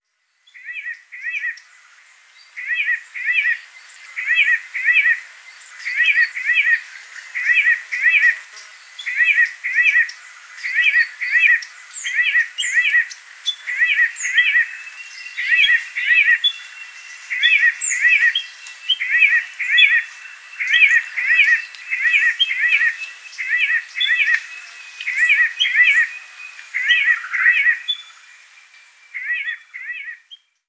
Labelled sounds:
Yellow-browed Camaroptera (Camaroptera superciliaris)
- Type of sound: song
- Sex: male
- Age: adult
- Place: Gola Rainforest NP, Sierra Leone
- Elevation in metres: 280
- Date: 2023-02-03 13:07